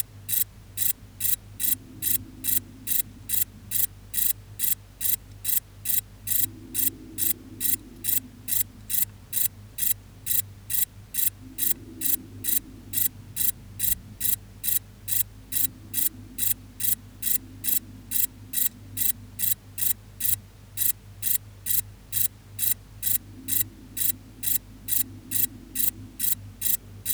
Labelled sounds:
Greek Bush-cricket (Rhacocleis graeca)
- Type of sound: calling song